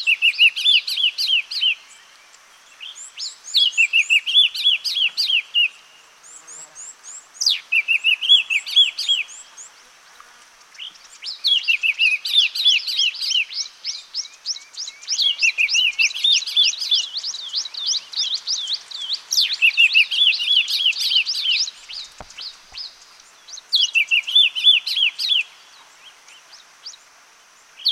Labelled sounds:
White-browed Scrub Robin (Cercotrichas leucophrys)
- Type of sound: song